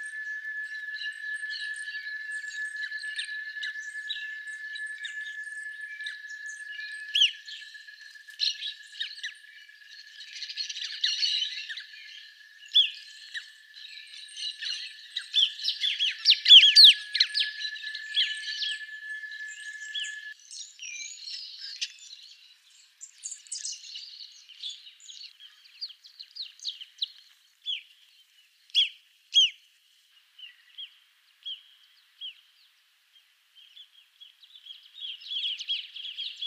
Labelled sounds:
Bolivian Blackbird (Oreopsar bolivianus)